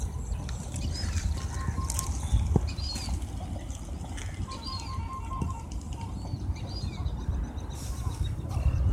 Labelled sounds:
Fulvous Whistling Duck (Dendrocygna bicolor)
- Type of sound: flight call
- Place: OMR - Medavakkam Toll Gate (near Chennai), Kanchipuram, Tamil Nadu, India
- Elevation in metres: 0
- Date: 2017-08-27 07:00
- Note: Call of a single bird flying in to join a small flock in grass